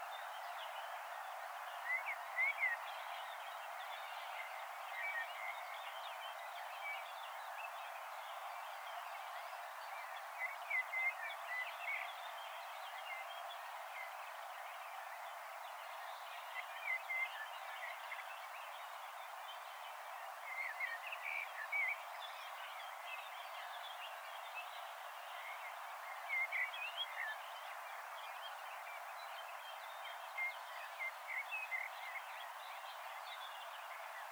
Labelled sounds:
Common Blackbird (Turdus merula)
- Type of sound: song